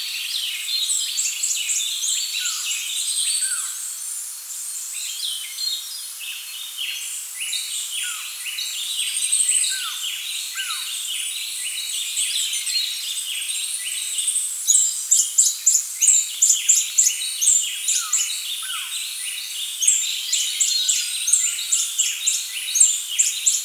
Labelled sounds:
Azure-crowned Hummingbird (Saucerottia cyanocephala)
- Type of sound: song